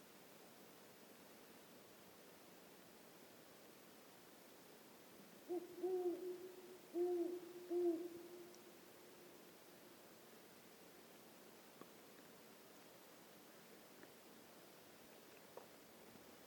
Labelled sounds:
Great Horned Owl (Bubo virginianus)
- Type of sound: song